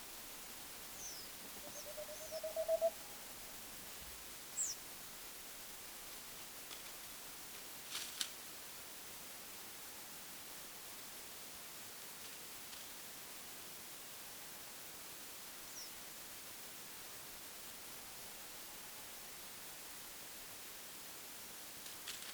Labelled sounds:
Boreal Owl (Aegolius funereus)
- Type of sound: alarm call, begging call, call
- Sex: female
- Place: Grande-Rivière Château, Jura, Bourgogne-Franche-Comté, France
- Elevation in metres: 1100
- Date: 2021-04-09 23:00